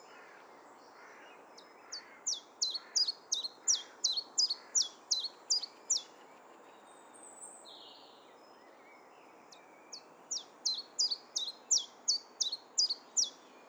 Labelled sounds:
Common Chiffchaff (Phylloscopus collybita)
- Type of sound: song
- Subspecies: collybita
- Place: Dunstall Wood, Wolverhampton, United Kingdom
- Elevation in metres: 130
- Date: 2023-04-08 07:57